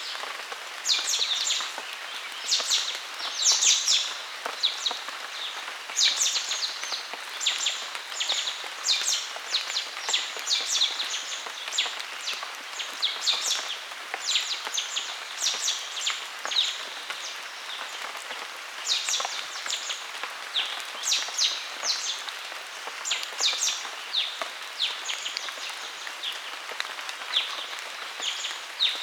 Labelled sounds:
Mountain Bulbul (Ixos mcclellandii)
- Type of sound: call